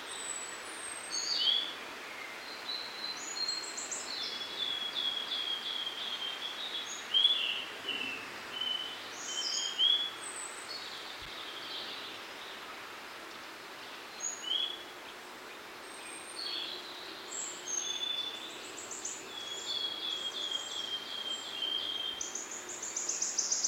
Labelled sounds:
Wood Warbler (Phylloscopus sibilatrix)